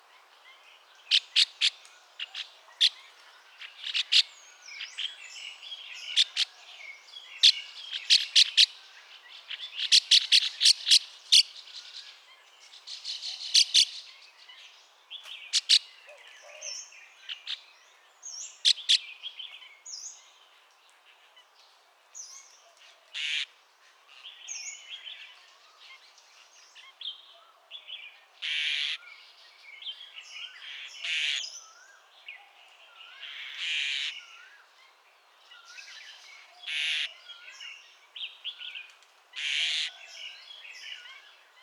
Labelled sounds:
White-shouldered Starling (Sturnia sinensis)
- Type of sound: call
- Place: Mai Po NR Car Park, Hong Kong, China
- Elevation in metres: 10
- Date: 2020-03-26 07:30
- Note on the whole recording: Two birds perched. 24dB HP 800Hz